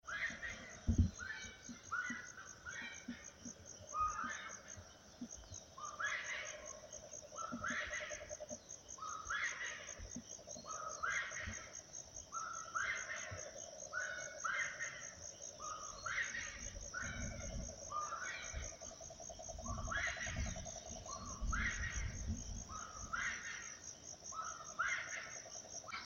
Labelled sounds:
Giant Wood Rail (Aramides ypecaha)
- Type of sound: song
- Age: adult
- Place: Colón, Departamento Colón, Entre Ríos, Argentina
- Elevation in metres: 10
- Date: 2018-10-09 19:00